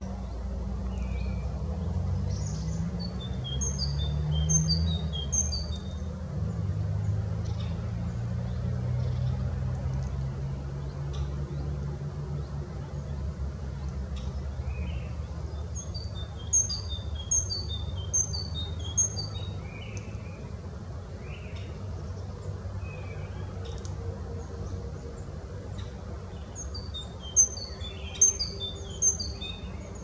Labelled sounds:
Great Tit (Parus major)
- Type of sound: song
- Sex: male
- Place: Djebel Ouahch, Constantine, Wilaya de Constantine, Algeria
- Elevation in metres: 950
- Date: 2018-12-19 15:38